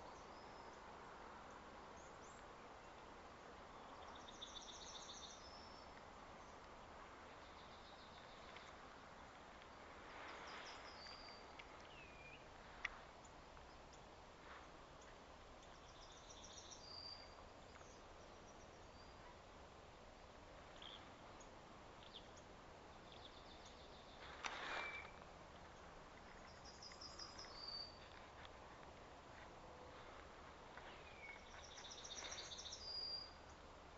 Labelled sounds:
Marsh Tit (Poecile palustris)
- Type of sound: song